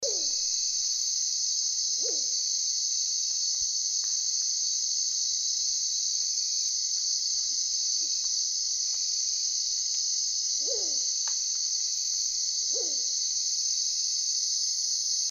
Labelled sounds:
Mottled Owl (Strix virgata)
- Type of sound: call
- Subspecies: centralis
- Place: El Chorogo, Puerto Armuelles, Chiriquí, Panama
- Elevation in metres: 400
- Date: 2011-03-06
- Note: One note shorter than birds in eastern Panama (ssp virgata)